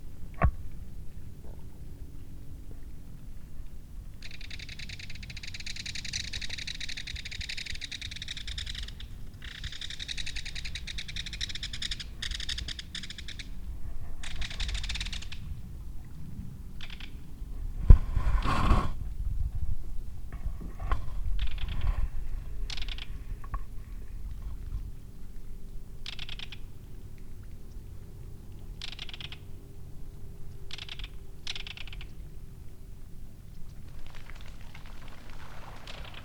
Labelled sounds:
Belted Kingfisher (Megaceryle alcyon)
- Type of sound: call